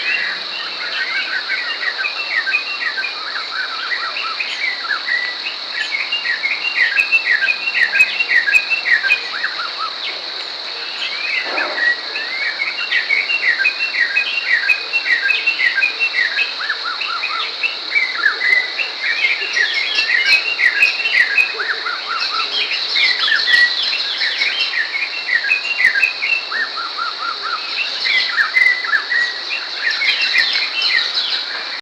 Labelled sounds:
Snowy-crowned Robin-Chat (Cossypha niveicapilla)
- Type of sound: song